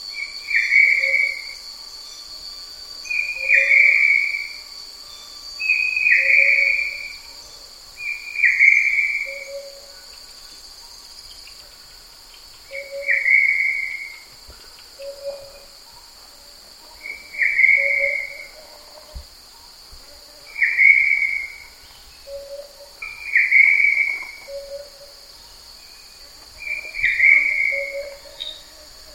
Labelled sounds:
Dark Hawk-Cuckoo (Hierococcyx bocki)
- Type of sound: song
- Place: Bakalalan, Sarawak, Borneo, Malaysia
- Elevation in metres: 1100
- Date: 2015-08-20 08:00